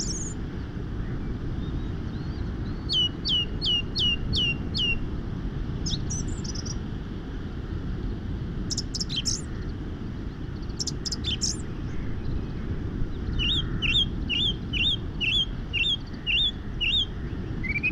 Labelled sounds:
Song Thrush (Turdus philomelos)